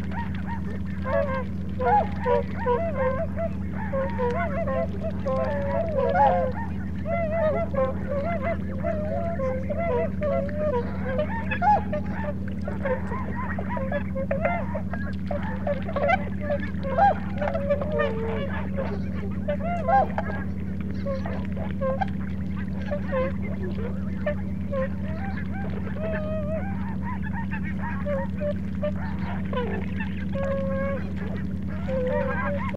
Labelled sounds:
Tundra Swan (Cygnus columbianus)
- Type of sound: call